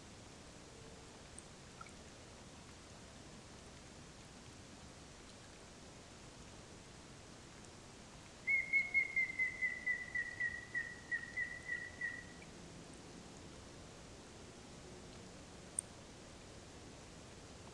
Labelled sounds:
Grey-headed Woodpecker (Picus canus)
- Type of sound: song